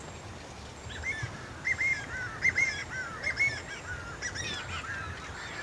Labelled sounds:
Audubon's Shearwater (Puffinus lherminieri)
- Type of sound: flight call, nocturnal flight call, song
- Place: Long Cay, Exuma Cays, Bahamas
- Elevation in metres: 0
- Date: 2000-05-30 05:15